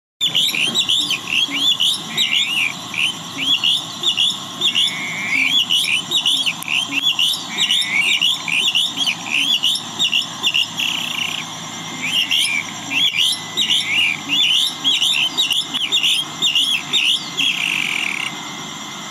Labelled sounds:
Plumbeous Rail (Pardirallus sanguinolentus)
- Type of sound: call, song
- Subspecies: tschudii
- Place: Lagunillas, Cordillera, Santa Cruz Department, Bolivia
- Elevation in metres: 900
- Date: 2018-12-12 18:45